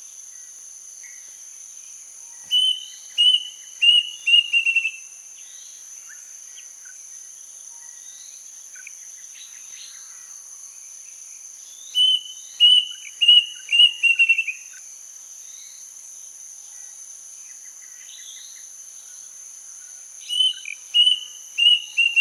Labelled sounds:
Plaintive Cuckoo (Cacomantis merulinus)
- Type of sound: song